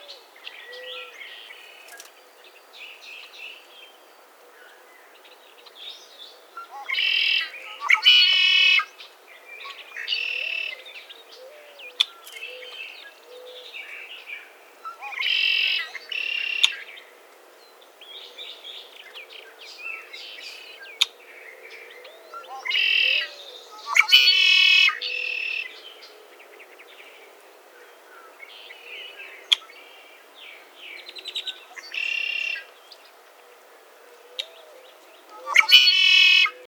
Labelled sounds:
Red-winged Blackbird (Agelaius phoeniceus)
- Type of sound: song